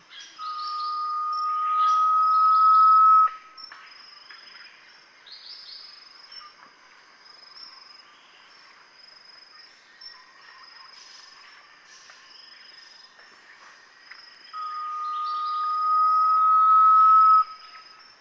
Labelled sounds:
Black-crowned Pitta (Erythropitta ussheri)
- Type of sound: song